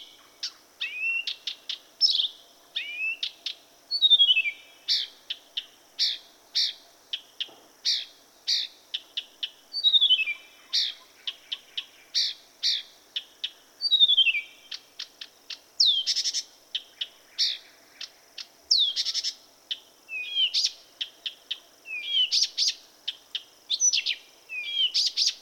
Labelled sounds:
Blyth's Reed Warbler (Acrocephalus dumetorum)